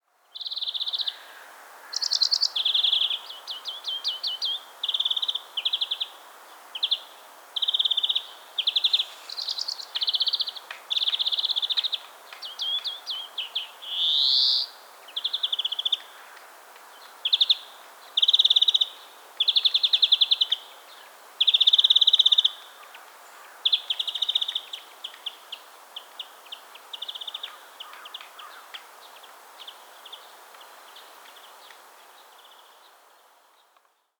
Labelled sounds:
European Greenfinch (Chloris chloris)
- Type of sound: call, song
- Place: Vartiokylänlahti, Helsinki, Uusimaa, Finland
- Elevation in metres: 0
- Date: 2021-04-03 07:30
- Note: First song and then calls in the end from a single bird